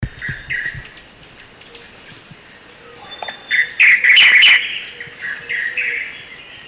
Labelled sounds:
Yellow-bearded Greenbul (Criniger olivaceus)
- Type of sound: call, song
- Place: Jomoro, Western Region, Ghana
- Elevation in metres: 80
- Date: 2015-12-03 08:00